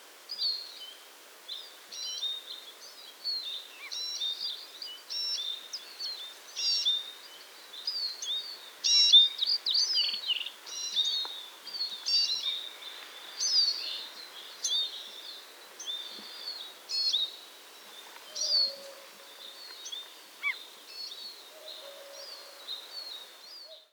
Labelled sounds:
Eurasian Siskin (Spinus spinus)